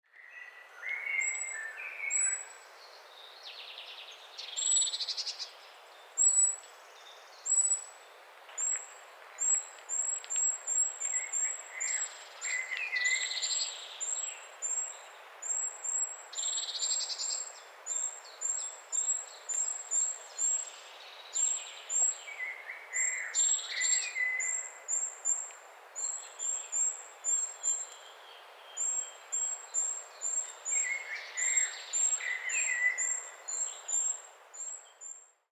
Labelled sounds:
Goldcrest (Regulus regulus)
- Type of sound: alarm call
- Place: Gmina Iłowo-Osada (near Iłowo-Osada), działdowski, warmińsko-mazurskie, Poland
- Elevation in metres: 150
- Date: 2014-05-24 09:30